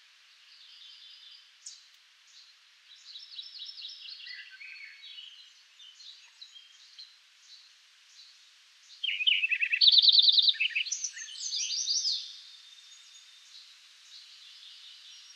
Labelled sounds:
Lincoln's Sparrow (Melospiza lincolnii)
- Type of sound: song